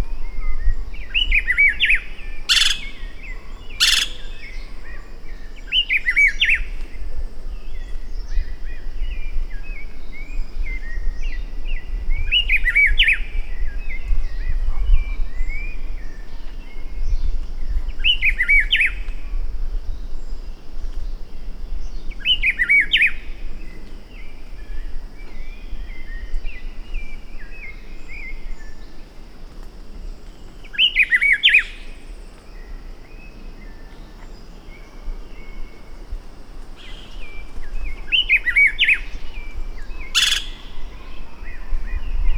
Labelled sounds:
Rufous-browed Peppershrike (Cyclarhis gujanensis)
- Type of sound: song